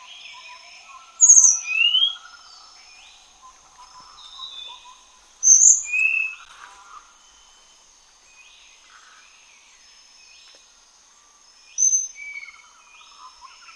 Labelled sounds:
Sunda Blue Flycatcher (Cyornis caerulatus)
- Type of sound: song
- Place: Borneo Rainforest Lodge, Danum Valley, Sabah, Borneo, Malaysia
- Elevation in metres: 170
- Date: 2015-04-15 10:00